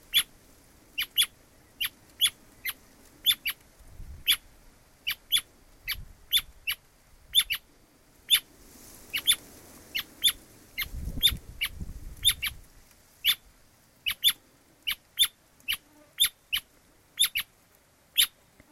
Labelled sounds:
Brasilia Tapaculo (Scytalopus novacapitalis)
- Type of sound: song